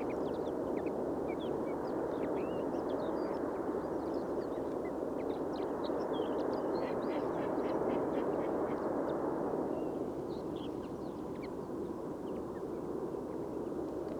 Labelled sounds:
Horned Lark (Eremophila alpestris)
- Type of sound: song